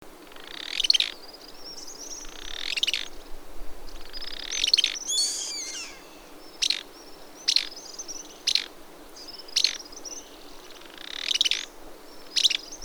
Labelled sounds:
Tawny-crowned Pygmy Tyrant (Euscarthmus meloryphus)
- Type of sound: call, song
- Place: Cedro - Santa Cruz Cabrália, Bahia, Brazil
- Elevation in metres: 170
- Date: 2014-06-02 06:30
- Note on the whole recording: FCF01015 - Fonoteca Casa da Floresta